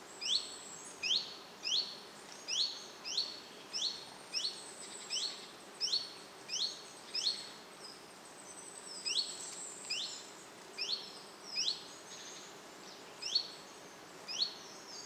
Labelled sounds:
Common Chiffchaff (Phylloscopus collybita)
- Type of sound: call